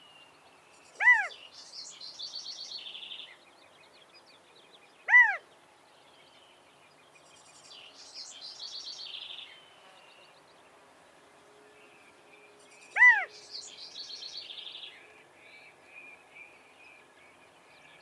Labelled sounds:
California Quail (Callipepla californica)
- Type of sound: call